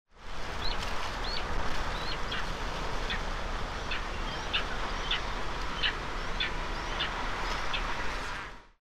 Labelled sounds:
Steppe Eagle (Aquila nipalensis)
- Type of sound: call
- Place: Thumrayt Waste Disposal Site, Oman
- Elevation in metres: 500
- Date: 2023-01-24 12:00